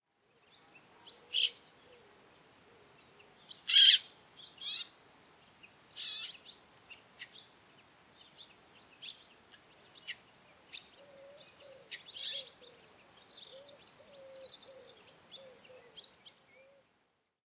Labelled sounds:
Brambling (Fringilla montifringilla)
- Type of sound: call
- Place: Överrödå, Umeå, Västerbottens län, Sweden
- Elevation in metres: 280
- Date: 2021-07-12 15:00